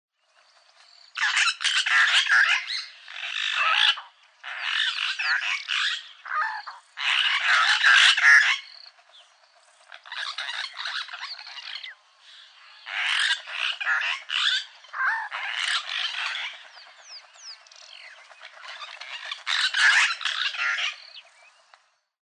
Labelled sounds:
Burchell's Starling (Lamprotornis australis)
- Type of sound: call
- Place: Zaagkuildrift road to Kgomo-Kgomo, Gauteng, South Africa
- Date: 2013-02-02 09:00